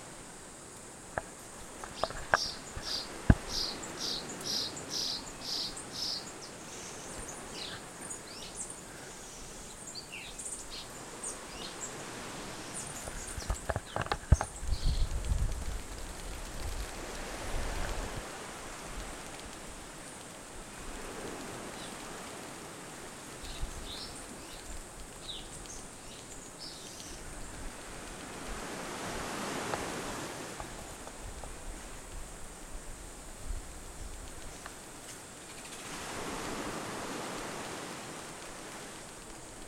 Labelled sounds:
Thick-billed Euphonia (Euphonia laniirostris)
- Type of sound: song
- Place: La Chocoana, Guachalito, Nuquí, Chocó, Colombia
- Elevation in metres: 10
- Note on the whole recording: Former mystery, identified as a mimic call